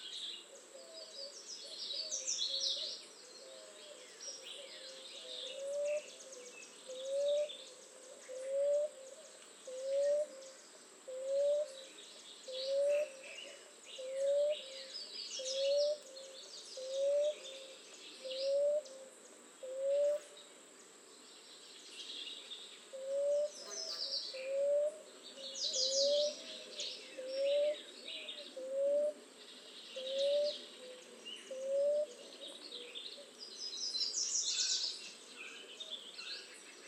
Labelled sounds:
Common Ground Dove (Columbina passerina)
- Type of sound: song